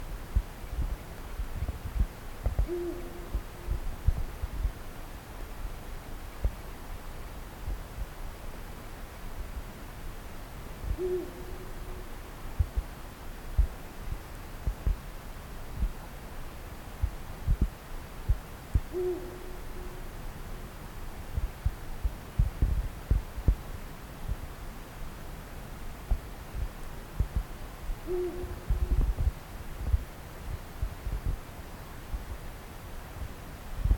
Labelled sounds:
Eurasian Eagle-Owl (Bubo bubo)
- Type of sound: call, song
- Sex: male
- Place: Altenkirchen (near Werkhausen), Cologne, Rhineland-Palatinate, Germany
- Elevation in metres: 360
- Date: 2022-01-30 17:30